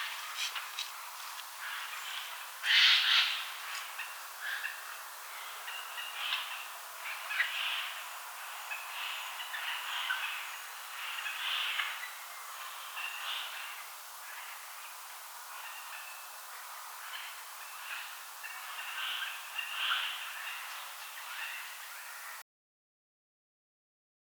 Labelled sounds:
Eurasian Jay (Garrulus glandarius)